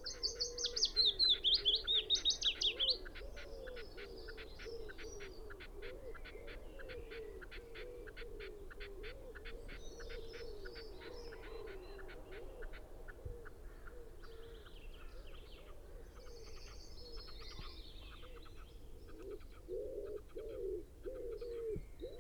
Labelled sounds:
Willow Warbler (Phylloscopus trochilus)
- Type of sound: song